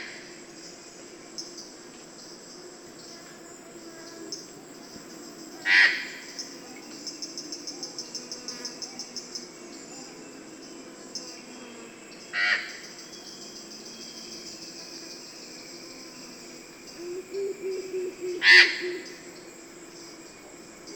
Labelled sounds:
Eclectus Parrot (Eclectus roratus)
- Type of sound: call